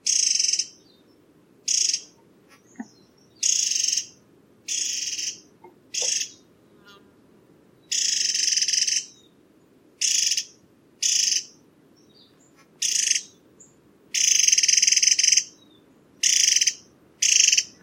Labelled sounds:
Slaty-bellied Tesia (Tesia olivea)
- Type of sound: call
- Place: Doi Inthanon National Park, Chiang Mai, Thailand
- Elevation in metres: 1600
- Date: 2015-02-23 08:30